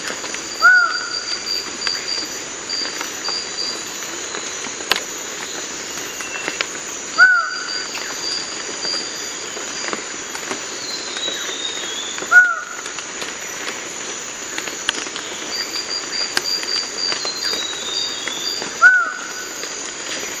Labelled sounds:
Twelve-wired Bird-of-paradise (Seleucidis melanoleucus)
- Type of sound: call